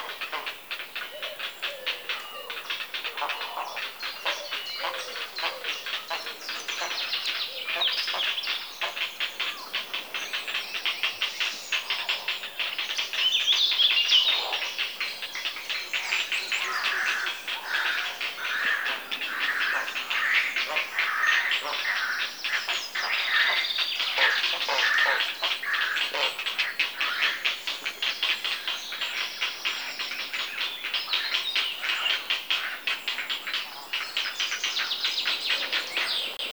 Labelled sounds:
Grey Heron (Ardea cinerea)